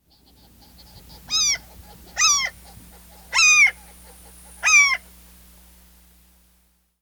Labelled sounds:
Large-billed Tern (Phaetusa simplex)
- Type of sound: flight call
- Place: Caño Orosi, Finca Candalayes, Vereda Candalayes, Trinidad, Casanare, Colombia
- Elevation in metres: 180
- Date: 2012-07-15 08:00
- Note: En vuelo..Reference:OHMJPLB_B2